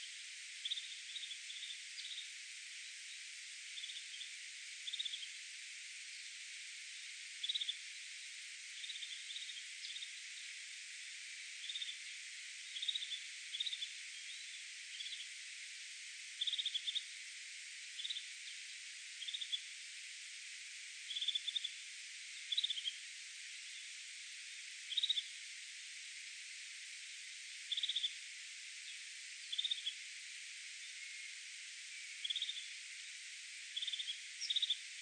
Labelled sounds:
European Crested Tit (Lophophanes cristatus)
- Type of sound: call